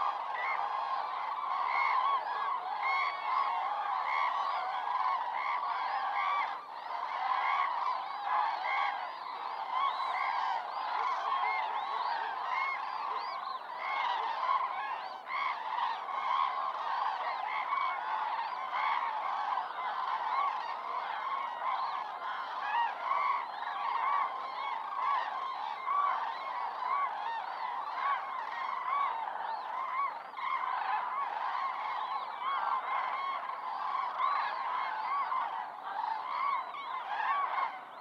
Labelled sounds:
Common Crane (Grus grus)